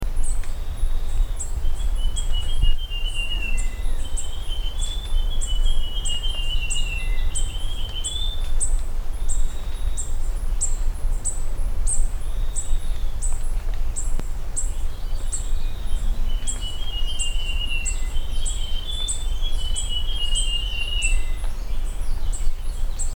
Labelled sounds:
Russet-crowned Warbler (Myiothlypis coronata)
- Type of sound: song
- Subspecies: elata
- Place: Bellavista-Mindo road, Pichincha, Ecuador
- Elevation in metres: 1700
- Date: 2003-04-06 7:00